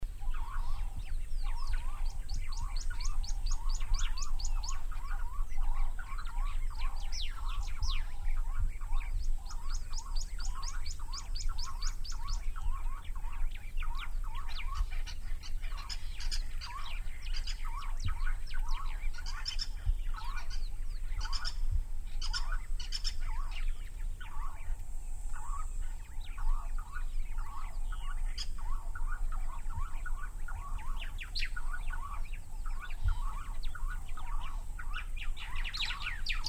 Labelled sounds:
Levaillant's Cuckoo (Clamator levaillantii)
- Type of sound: call
- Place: Hwange, Matabeleland North Province, Zimbabwe
- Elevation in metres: 1000
- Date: 2016-12-19 09:30
- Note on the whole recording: Four Levaillant's Cuckoos interacting in a dead tree on the side of the road in fairly open woodland. Towards the end of the recording two flew off, circled around the tree and then rejoined the other two. There was much bobbing and weaving while the birds were calling